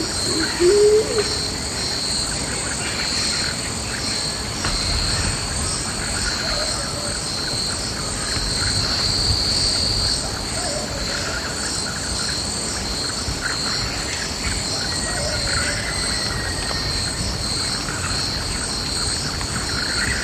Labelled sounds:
Scaled Pigeon (Patagioenas speciosa)
- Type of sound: song